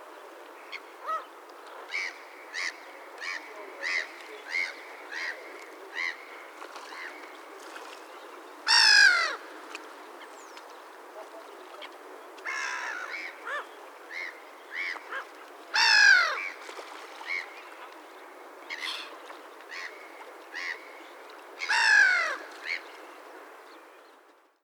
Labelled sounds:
Black-headed Gull (Chroicocephalus ridibundus)
- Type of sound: call